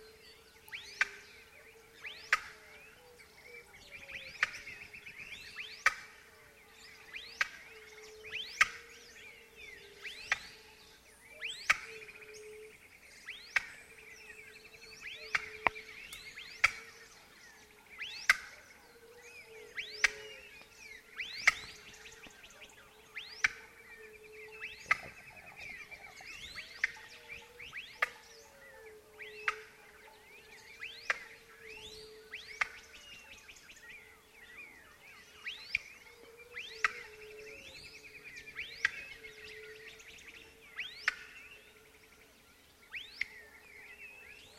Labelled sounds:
Rufous-bellied Chachalaca (Ortalis wagleri)
- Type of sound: call